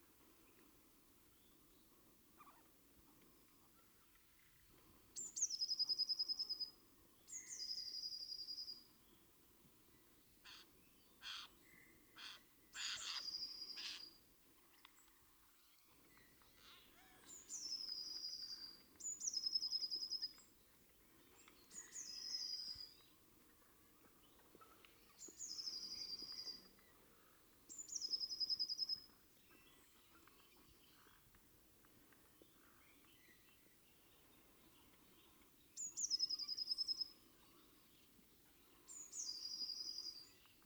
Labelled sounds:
Eurasian Blue Tit (Cyanistes caeruleus)
- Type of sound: song